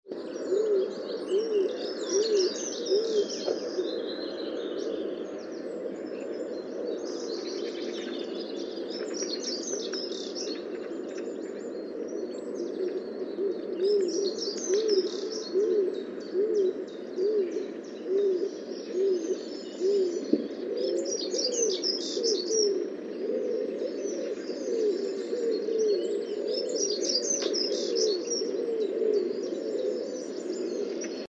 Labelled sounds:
Stock Dove (Columba oenas)
- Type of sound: song
- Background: Tjiftjaf)
- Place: Breskens, Zeeland, Netherlands
- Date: 2009-04-11 06:30